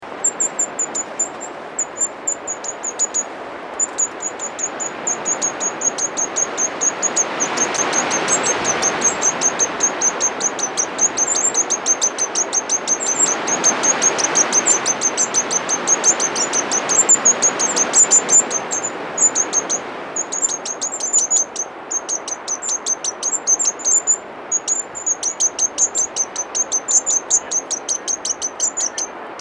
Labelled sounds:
Thorn-tailed Rayadito (Aphrastura spinicauda)
- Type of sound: call, song
- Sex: female, male
- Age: adult
- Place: El Chaltén, Lago Argentino Department, Santa Cruz, Argentina
- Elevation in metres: 420
- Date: 2020-01-05 17:00